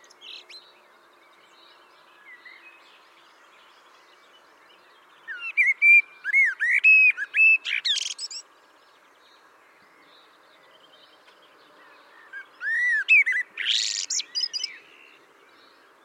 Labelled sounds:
Common Blackbird (Turdus merula)
- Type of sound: song